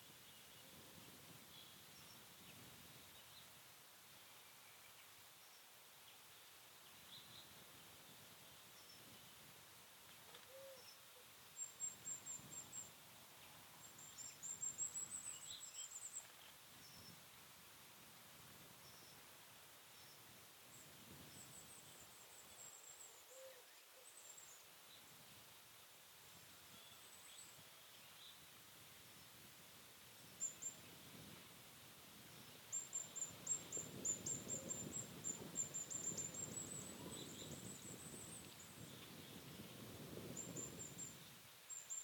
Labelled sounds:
Common Firecrest (Regulus ignicapilla)